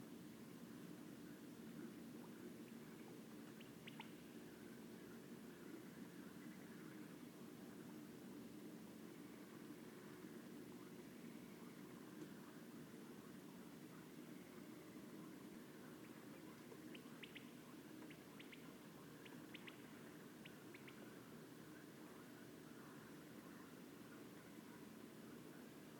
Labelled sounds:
Common Quail (Coturnix coturnix)
- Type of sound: call, flight call, nocturnal flight call
- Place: Goeree-Overflakkee (near Ooltgensplaat), Goeree-Overflakkee, Zuid-Holland, Netherlands
- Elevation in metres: 0
- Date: 2021-07-04 02:25